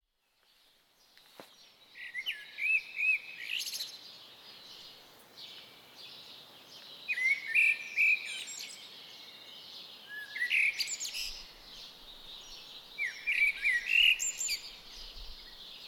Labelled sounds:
Common Blackbird (Turdus merula)
- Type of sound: song
- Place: Arrondissement de Chalon-sur-Saône (near Chalon-sur-Saône), Saône-et-Loire, Bourgogne-Franche-Comté, France
- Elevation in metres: 180
- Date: 2022-05-08 10:00